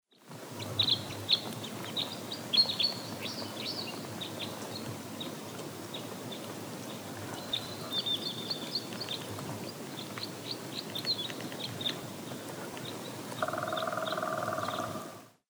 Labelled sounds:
Red Crossbill (Loxia curvirostra)
- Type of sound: flight call, song
- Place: Söderfors area, Sweden
- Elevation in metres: 50
- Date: 2012-03-24 10:10
- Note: Type C song with some flight calls included